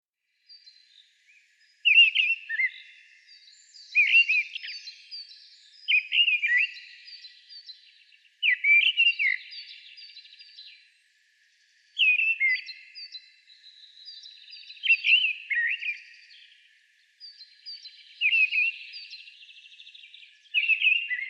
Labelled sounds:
Mistle Thrush (Turdus viscivorus)